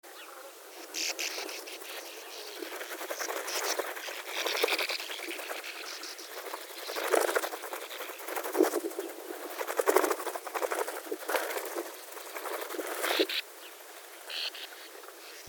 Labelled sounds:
Pale Martin (Riparia diluta)
- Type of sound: call, legs rustles is digging a mink
- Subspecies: diluta
- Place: Alat District, Bukhara Province, Uzbekistan
- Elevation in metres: 190
- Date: 2014-05-09 14:00